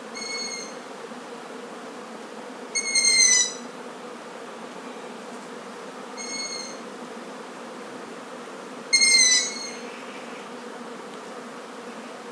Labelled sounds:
Long-eared Owl (Asio otus)
- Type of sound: call